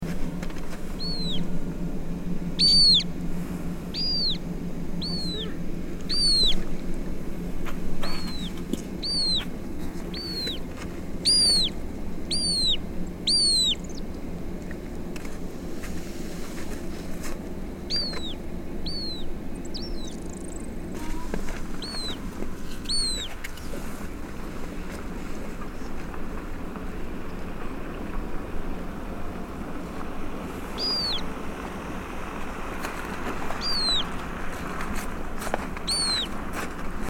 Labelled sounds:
Northern Harrier (Circus hudsonius)
- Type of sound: call
- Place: Boundary Bay, BC, Canada
- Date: 2013-01-15 12:40